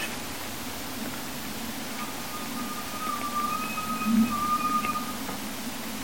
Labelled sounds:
Northern Saw-whet Owl (Aegolius acadicus)
- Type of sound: call
- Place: Pulaski Memorial State Park, Providence, Rhode Island, United States
- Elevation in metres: 170
- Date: 2016-02-01 18:45
- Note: Recorded with Canon EOS Rebel T3i built-in mic, noise-removed and amplified with Audacity. Habitat: Dense young Eastern White Pines near relatively open area with streams and a small pond nearby. A rather elongated "Scream" call. Conditions: Overcast, extraordinarily mild (~45 F on Feb 1st!) winter evening